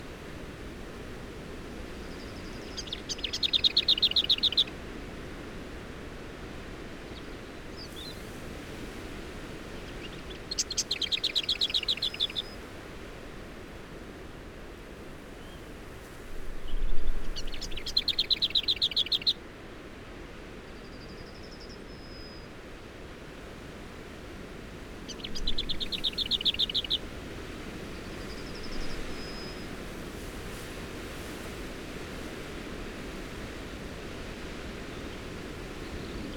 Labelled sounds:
Lesser Whitethroat (Curruca curruca)
- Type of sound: song
- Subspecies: curruca
- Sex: male
- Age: adult
- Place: Ryedale District (near Helperthorpe), North Yorkshire, England, United Kingdom
- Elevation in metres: 80
- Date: 2020-05-23 08:06